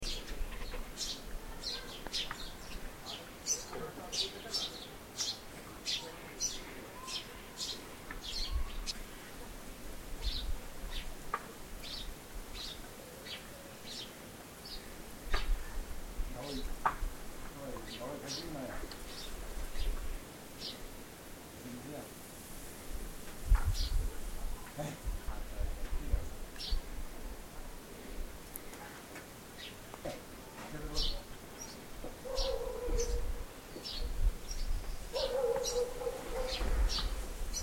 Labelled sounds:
House Sparrow (Passer domesticus)
- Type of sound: call
- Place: Jungle Lore Birding Lodge, Pangot, Uttarakhand, India
- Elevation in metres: 2000
- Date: 2011-01-31